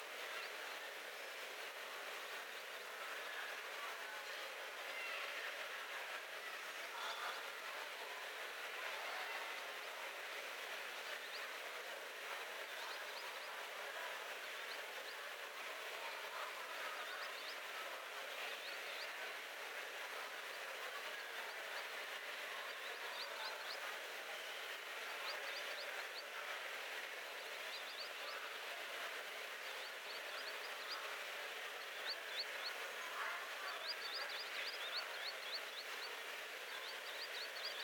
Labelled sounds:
Green Sandpiper (Tringa ochropus)
- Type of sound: nocturnal flight call
- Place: Plaça Vila VNG - Catalunya, Spain
- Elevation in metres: 20
- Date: 2022-07-01 23:14